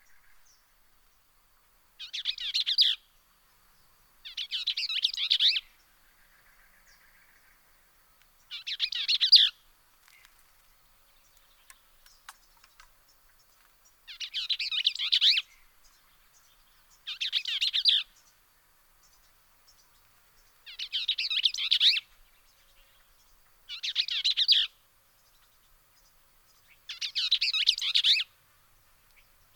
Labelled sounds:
Bell's Vireo (Vireo bellii)
- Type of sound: song
- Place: Burro Creek, 58 mi NW Wickenburg, Arizona, United States
- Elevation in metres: 595
- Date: 2007-07-05 06:51
- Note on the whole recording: Sonogram looks like spaghetti with noodles crossing each other. Both syrinxes must be working independently to produce this complex sound